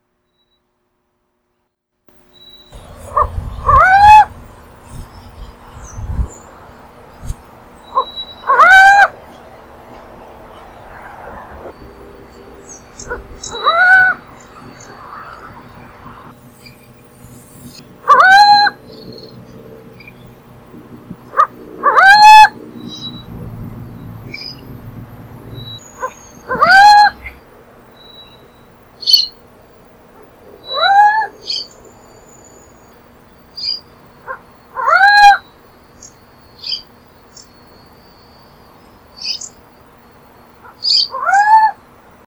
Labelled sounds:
Burrowing Owl (Athene cunicularia)